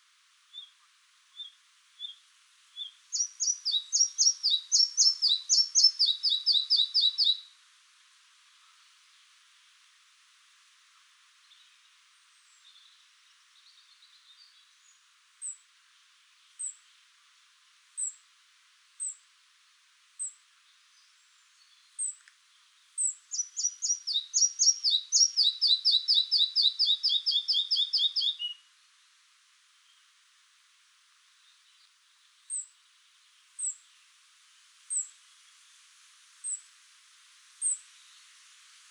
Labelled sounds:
Red-breasted Flycatcher (Ficedula parva)
- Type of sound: song